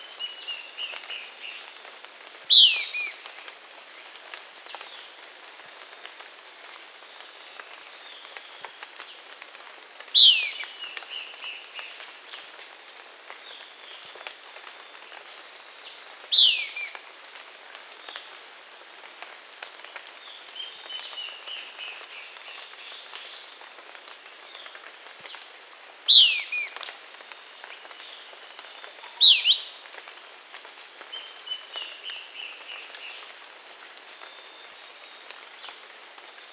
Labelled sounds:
Euler's Flycatcher (Lathrotriccus euleri)
- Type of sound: song
- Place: Atalaia do Norte, State of Amazonas, Brazil
- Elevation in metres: 80
- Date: 2020-10-14 10:30